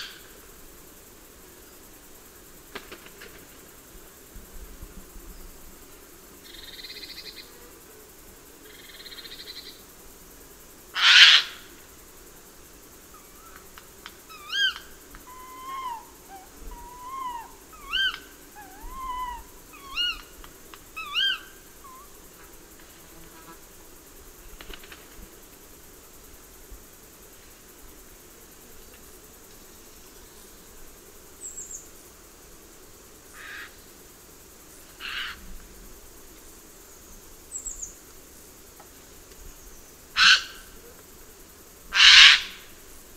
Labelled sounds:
Tawny Owl (Strix aluco)
- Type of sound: call